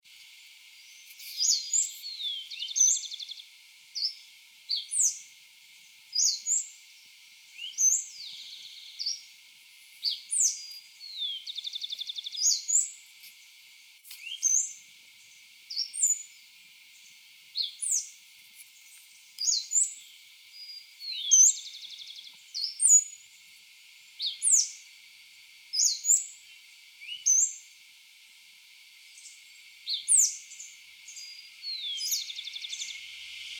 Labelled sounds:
Grey-browed Brushfinch (Arremon assimilis)
- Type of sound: song
- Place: Bogotá, Area Verde Oriente Media Torta, Colombia
- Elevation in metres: 2700
- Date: 2020-05-17 08:30